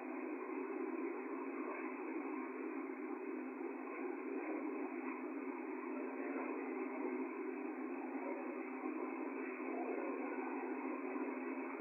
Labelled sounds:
Eurasian Collared Dove (Streptopelia decaocto)